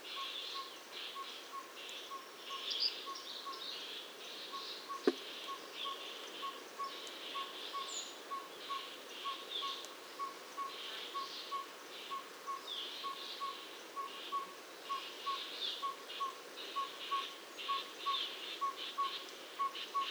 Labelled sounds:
Mountain Pygmy Owl (Glaucidium gnoma)
- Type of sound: call